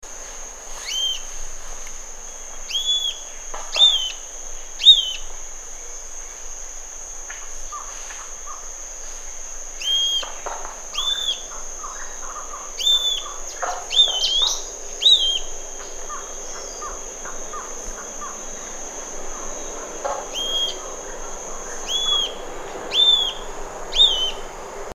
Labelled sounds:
Grey-crowned Flatbill (Tolmomyias poliocephalus)
- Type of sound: canto
- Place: FLONA de Carajás, Parauapebas-PA, Pará, Brazil
- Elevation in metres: 400
- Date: 2014-07-19 14:30